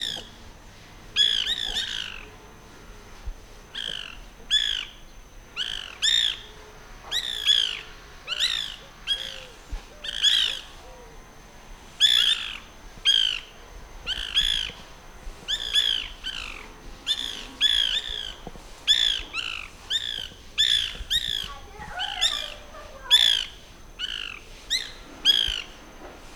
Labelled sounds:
White Woodpecker (Melanerpes candidus)
- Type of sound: alarm call, call
- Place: Jardim Leonor, Itatiba, SP, Brazil
- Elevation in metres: 750
- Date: 2020-05-20 15:00